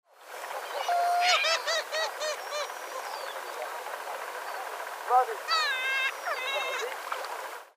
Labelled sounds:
Sooty Gull (Ichthyaetus hemprichii)
- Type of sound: song
- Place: Barr al Hikman, Oman
- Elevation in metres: 0
- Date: 2012-11-24 08:15